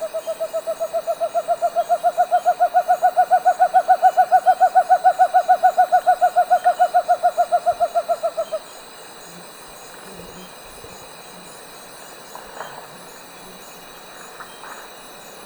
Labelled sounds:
Tawny-bellied Screech Owl (Megascops watsonii)
- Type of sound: canto